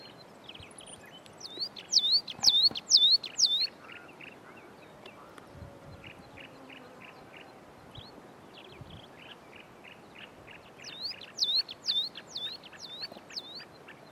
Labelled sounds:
Golden-breasted Bunting (Emberiza flaviventris)
- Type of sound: song
- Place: Aberdeen Plain, Western District, Eastern Cape, South Africa
- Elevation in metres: 480
- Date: 2018-09-24 11:00
- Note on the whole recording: Bird seen and heard calling from an Acacia Karoo tree in a drainage line in the southern Karoo in spring